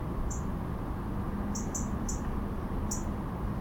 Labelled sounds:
Common Blackbird (Turdus merula)
- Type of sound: call
- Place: Châlons-en-Champagne, Marne, Grand Est, France
- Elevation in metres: 90
- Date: 2018-09-28 07:00